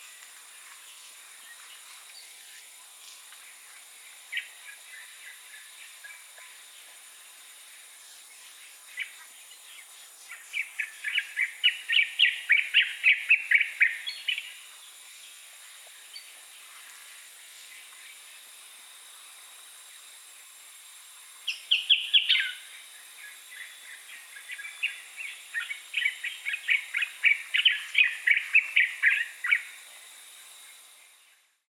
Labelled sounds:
Yellow-whiskered Greenbul (Eurillas latirostris)